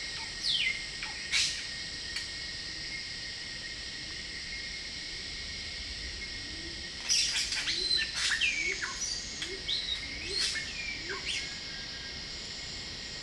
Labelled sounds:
Tooth-billed Bowerbird (Scenopoeetes dentirostris)